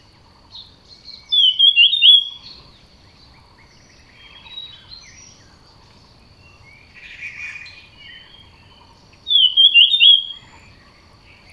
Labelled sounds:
Dusky Fulvetta (Schoeniparus brunneus)
- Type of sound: song
- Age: adult
- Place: Huben, Linnei Township, Yunlin County, Taiwan Province, Taiwan
- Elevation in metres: 160
- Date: 2020-03-05 07:30